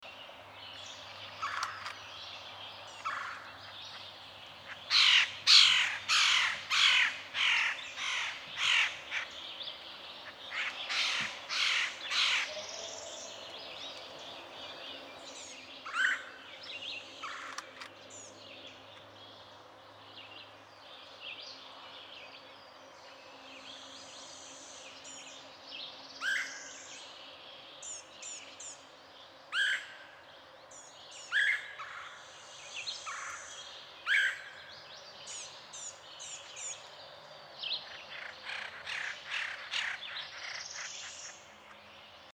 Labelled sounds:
Red-headed Woodpecker (Melanerpes erythrocephalus)
- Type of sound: call
- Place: Holly Springs, Marshall County, Mississippi, United States
- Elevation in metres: 150
- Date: 2016-04-17 10:30
- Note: several individuals seen on snag. began flying around from one snag to another while vocalizing